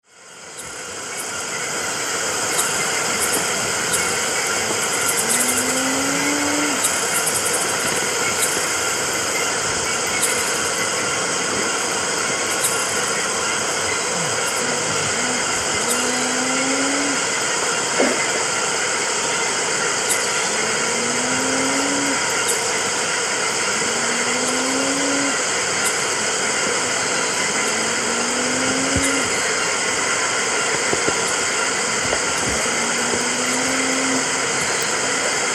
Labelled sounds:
Rufescent Tiger Heron (Tigrisoma lineatum)
- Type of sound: song
- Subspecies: lineatum
- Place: Orellana: Laguna Añangu ('Napo Wildlife Center'), s-bank Río Napo, Ecuador
- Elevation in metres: 230
- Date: 1996-01-27 19:00